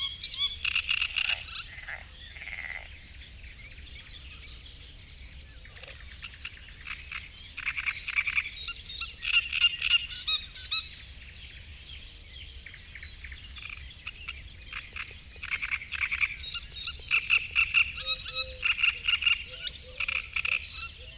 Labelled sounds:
Marsh Frog (Pelophylax ridibundus)
- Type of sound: advertisement call